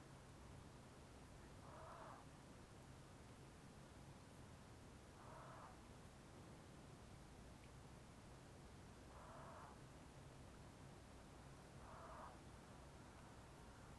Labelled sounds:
Grey Heron (Ardea cinerea)
- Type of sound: nocturnal flight call